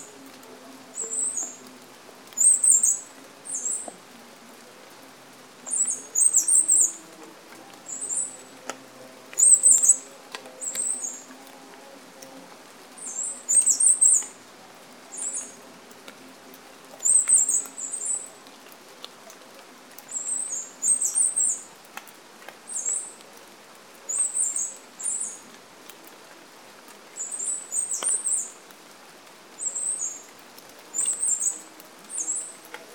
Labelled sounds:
Wrenthrush (Zeledonia coronata)